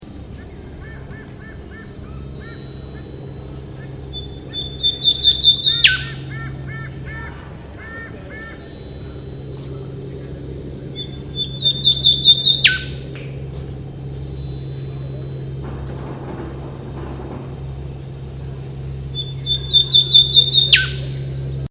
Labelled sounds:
Mangrove Whistler (Pachycephala cinerea)
- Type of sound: song
- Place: Pulau Ubin, Singapore
- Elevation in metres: 0
- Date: 2017-04-01 12:10